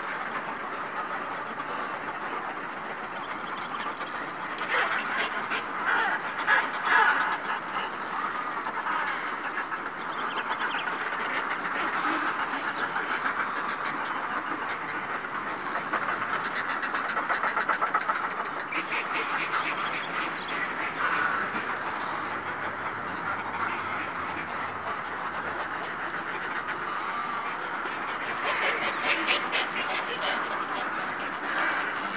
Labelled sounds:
Northern Fulmar (Fulmarus glacialis)
- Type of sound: song